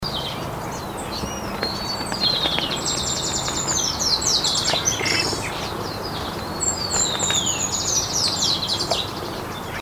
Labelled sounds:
Shiny Cowbird (Molothrus bonariensis)
- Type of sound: song
- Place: Imbabura: San Miguel Bajo, Lago San Pablo, Ecuador
- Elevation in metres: 2680
- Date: 2020-02-29 10:56